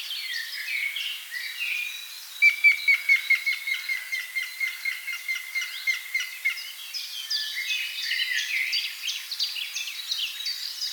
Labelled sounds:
Grey-headed Woodpecker (Picus canus)
- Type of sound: song